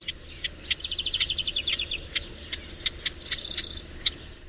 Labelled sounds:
Eastern Olivaceous Warbler (Iduna pallida)
- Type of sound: alarm call
- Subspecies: elaeica
- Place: Göksü delta, Turkey
- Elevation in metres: 0
- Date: 2007-05-21 07:00